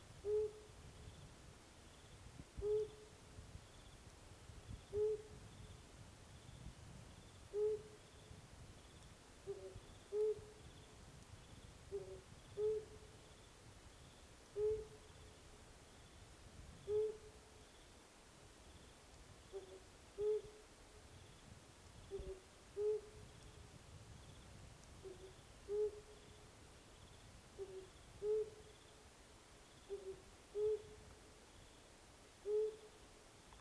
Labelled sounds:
Flammulated Owl (Psiloscops flammeolus)
- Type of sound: song
- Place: Prescott, Yavapai, Arizona, United States
- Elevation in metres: 1800
- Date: 2013-05-01 20:00
- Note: The owl was vocalizing from a Ponderosa Pine just after dark